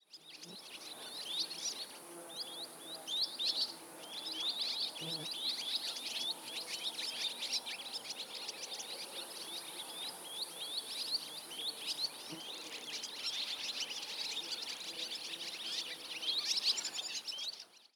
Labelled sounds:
Barn Swallow (Hirundo rustica)
- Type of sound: call, flight call
- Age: adult, juvenile
- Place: Gmina Narewka (near Siemianówka), Powiat hajnowski, Podlaskie, Poland
- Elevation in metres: 150
- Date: 2021-07-18 20:00